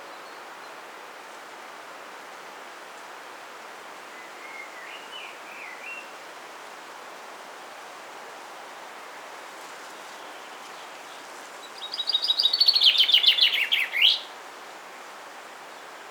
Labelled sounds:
Common Chaffinch (Fringilla coelebs)
- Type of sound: song